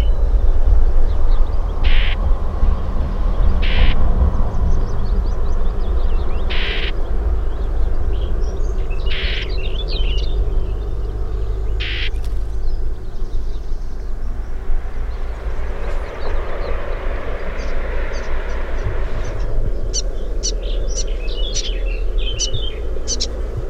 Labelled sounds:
Common Whitethroat (Curruca communis)
- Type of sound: begging call